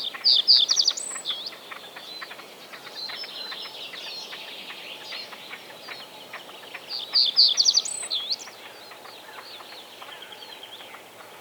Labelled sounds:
Common Reed Bunting (Emberiza schoeniclus)